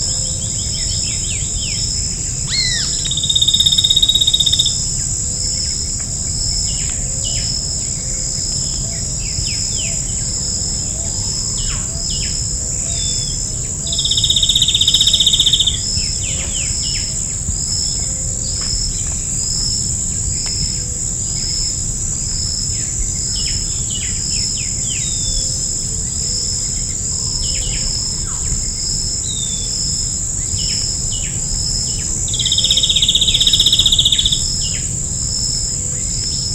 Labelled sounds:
Trilling Gnatwren (Ramphocaenus melanurus)
- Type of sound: song
- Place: Guataparo area, Carabobo, Venezuela
- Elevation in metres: 500
- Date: 1995-05-27 08:00
- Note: ID certainty 100%. (Archiv. tape 18 side A track 14 seq. A)